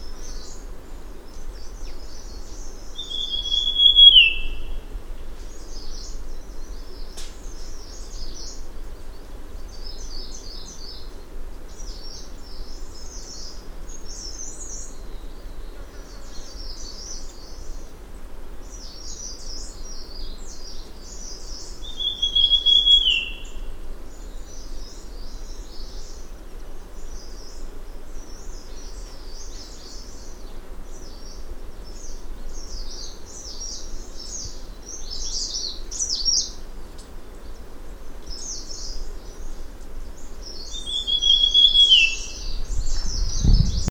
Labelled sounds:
Rufous Sibia (Heterophasia capistrata)
- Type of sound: song